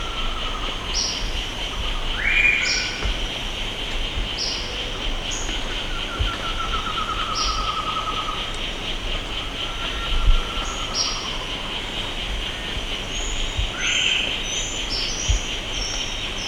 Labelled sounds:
White-tailed Trogon (Trogon chionurus)
- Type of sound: song
- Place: Bilsa Research Station, Ecuador
- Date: 2002-10-09 09:48
- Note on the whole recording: Perch height 20 m. Distance to mike: 40 m. Response to playback. Bird approached on playback. several bursts of twittering rising and descending song before and then after playback. Habitat: Evergreen foothill forest. Ref: EC04B125